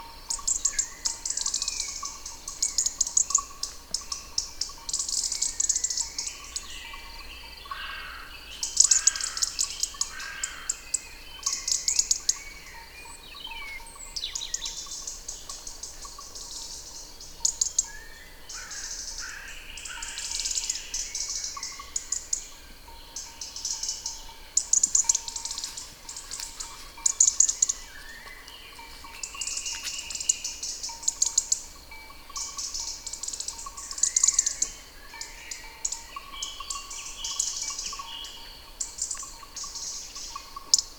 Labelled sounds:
European Robin (Erithacus rubecula)
- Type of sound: alarm call
- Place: Bagnères-de-Bigorre, Hautes-Pyrénées, Languedoc-Roussillon Midi-Pyrénées, France
- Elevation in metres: 600
- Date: 2016-06-14 07:30
- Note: 65 - BAGNERES-DE-BIGORRE, vallon du Salut. Le 14 juin 2016. Normalized & FFT bass